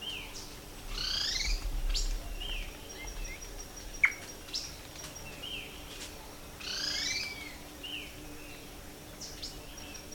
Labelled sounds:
Black-tailed Myiobius (Myiobius atricaudus)